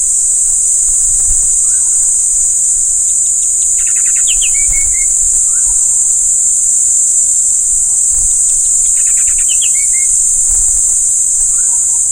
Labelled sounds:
Layard's Warbler (Curruca layardi)
- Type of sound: call
- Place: Graaff-Reinet, Western District, Eastern Cape, South Africa
- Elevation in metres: 850
- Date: 2016-02-02 07:30